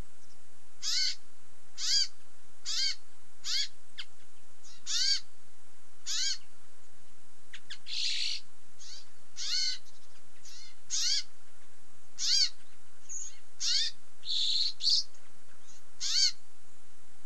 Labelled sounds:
Brambling (Fringilla montifringilla)
- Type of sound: call